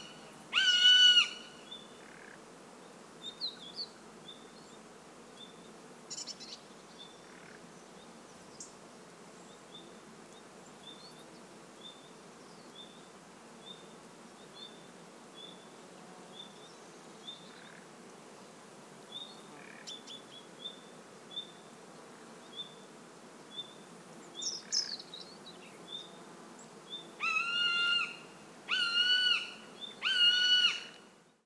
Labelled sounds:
Common Buzzard (Buteo buteo)
- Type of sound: begging call